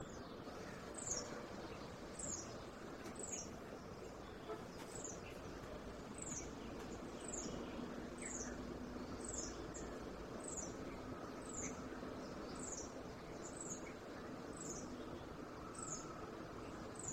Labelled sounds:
Pale-billed Flowerpecker (Dicaeum erythrorhynchos)
- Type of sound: call
- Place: Sirimalwatta, Kandy, Central Province, Sri Lanka
- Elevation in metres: 460
- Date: 2013-12-02 06:00